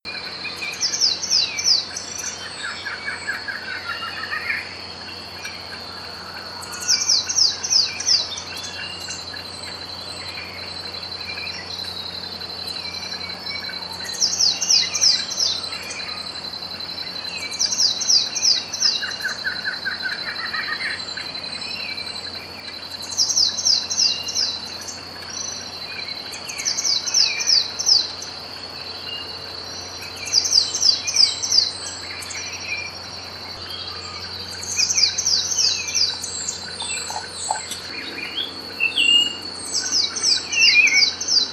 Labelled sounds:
Hooded Tanager (Nemosia pileata)
- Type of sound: song
- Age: adult
- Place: Setor Samambaia, mata seca, perto da UFG-Agronomia, Goiânia-Goiás, Brazil
- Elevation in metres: 750
- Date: 2020-11-24 5:36